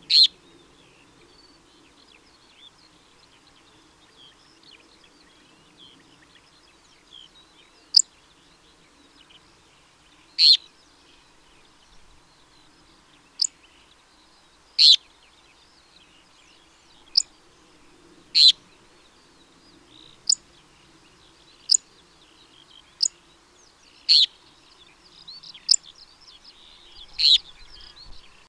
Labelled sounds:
Corn Bunting (Emberiza calandra)
- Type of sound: call